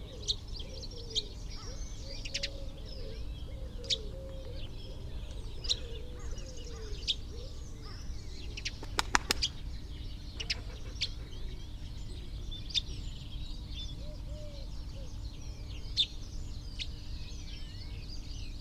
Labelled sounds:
Eurasian Tree Sparrow (Passer montanus)
- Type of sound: call